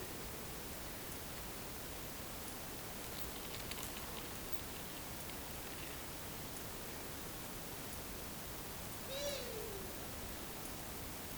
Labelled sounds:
Long-eared Owl (Asio otus)
- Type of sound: song